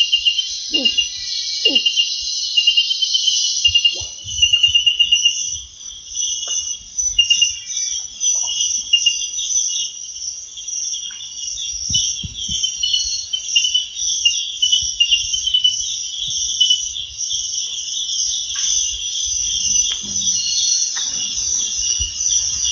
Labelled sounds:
Rufous Fishing Owl (Scotopelia ussheri)
- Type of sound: call